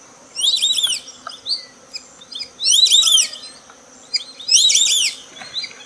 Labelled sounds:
White-faced Whistling Duck (Dendrocygna viduata)
- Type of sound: flight call, song
- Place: Santa Rita do Novo Destino, Goiás, Chácara Jayrson, Brazil
- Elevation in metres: 500
- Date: 2018-12-27 6:54